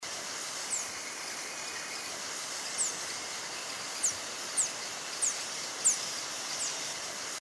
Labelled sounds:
Blue Dacnis (Dacnis cayana)
- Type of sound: call
- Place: Fazenda Pedra Branca, Estação Ecológica de Murici, Murici, Alagoas, Brazil
- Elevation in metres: 420
- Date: 2018-03-02 17:18
- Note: DCB 745-11e